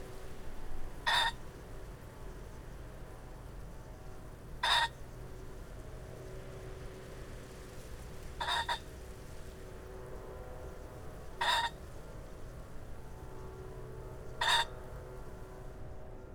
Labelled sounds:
Common Pheasant (Phasianus colchicus)
- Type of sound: call